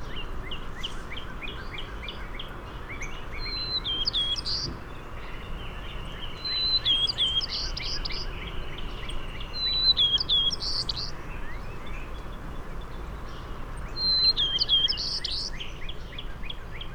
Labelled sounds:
White-crowned Sparrow (Zonotrichia leucophrys)
- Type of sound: song